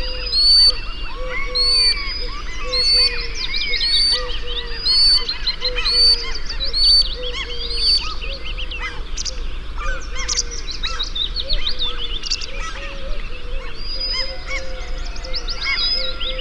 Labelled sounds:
Common Sandpiper (Actitis hypoleucos)